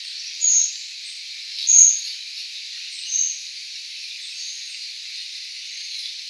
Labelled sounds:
Blue-eared Kingfisher (Alcedo meninting)
- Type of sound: flight call
- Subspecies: meninting
- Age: adult
- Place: Jelutong Tower, Central Catchment Nature Reserve, Singapore
- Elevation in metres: 30
- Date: 2023-05-30 08:00
- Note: Flew directly overhead